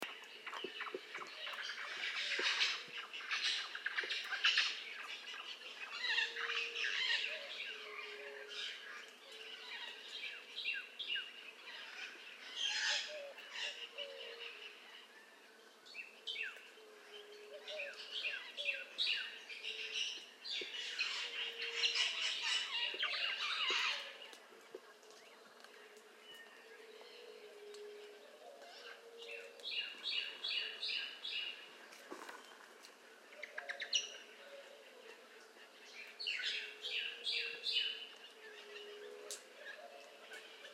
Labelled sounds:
White-fronted Amazon (Amazona albifrons)
- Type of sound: call
- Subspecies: saltuensis
- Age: adult
- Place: Cañón Cieneguilla, Alamos, Sonora, MX, Mexico
- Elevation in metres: 400
- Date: 2019-07-25 06:49
- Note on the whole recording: perched and in flight, multiple pairs and small groups out of a moderate number around; just a few scattered calls in the first half, then progressively more and louder after 1:20